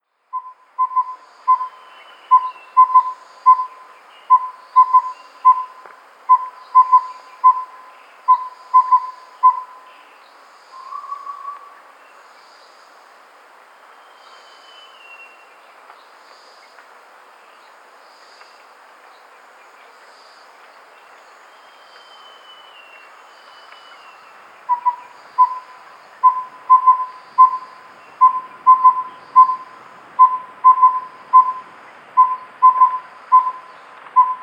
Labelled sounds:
Collared Owlet (Taenioptynx brodiei)
- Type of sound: song
- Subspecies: brodiei
- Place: Doi Lang West Slope, Doi Pha Hom Pok National Park, Fang, Chiang Mai, Thailand
- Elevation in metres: 1700
- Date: 2023-04-11 09:30